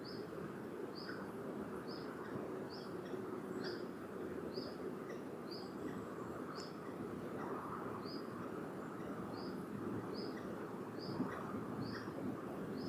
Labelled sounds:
Grey-headed Woodpecker (Picus canus)